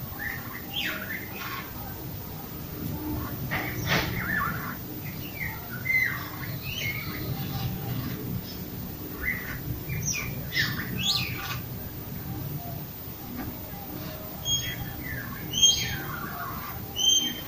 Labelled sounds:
Satin Bowerbird (Ptilonorhynchus violaceus)
- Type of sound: song